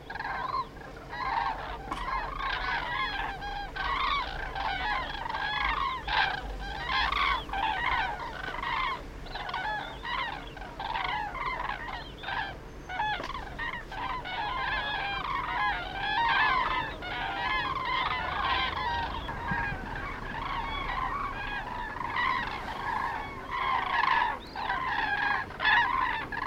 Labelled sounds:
Common Crane (Grus grus)
- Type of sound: flight call